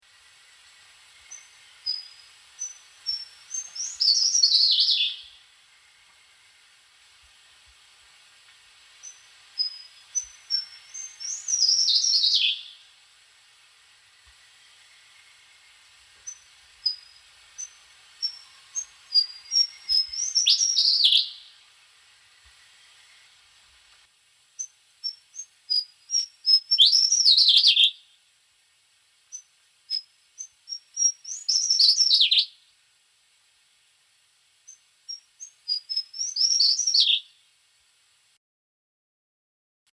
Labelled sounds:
Slaty-bellied Tesia (Tesia olivea)
- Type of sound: song
- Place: Tam Dao, Vietnam